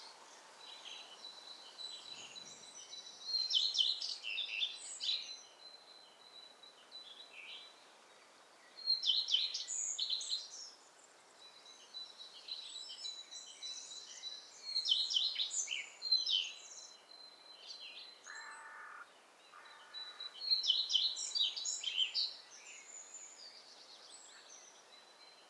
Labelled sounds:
Common Redstart (Phoenicurus phoenicurus)
- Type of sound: song